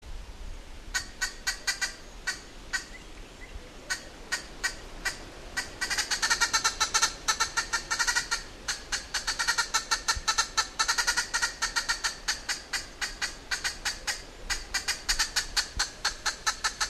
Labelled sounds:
Green Wood Hoopoe (Phoeniculus purpureus)
- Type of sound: call
- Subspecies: marwitzi
- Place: Save Valley Conservancy, Zimbabwe
- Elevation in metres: 550
- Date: 2013-03-25 14:20